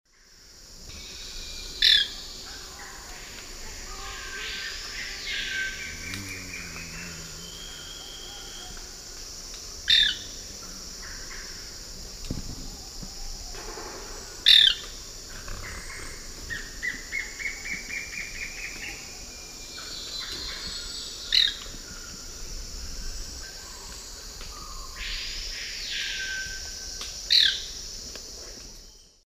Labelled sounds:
Black Antbird (Cercomacroides serva)
- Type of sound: call, song
- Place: Orellana: 'Yuturi Lodge', s-bank Río Napo, Ecuador
- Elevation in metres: 220